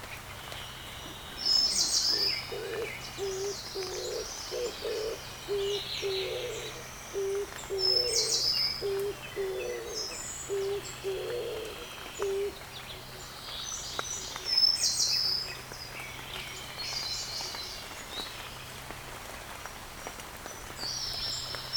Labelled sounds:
Tristram's Bunting (Emberiza tristrami)
- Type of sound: song